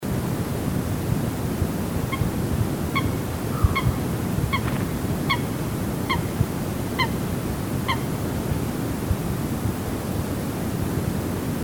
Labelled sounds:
Eurasian Coot (Fulica atra)
- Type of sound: call
- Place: Paaoe, Denmark
- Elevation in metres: 2
- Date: 1988-05-01